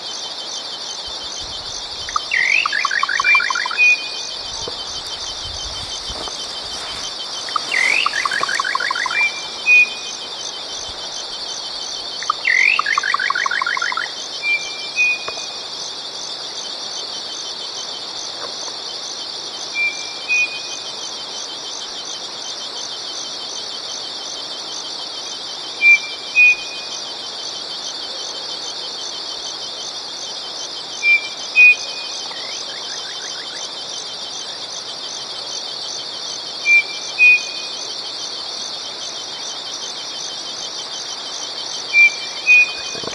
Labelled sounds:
Striped Cuckoo (Tapera naevia)
- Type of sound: song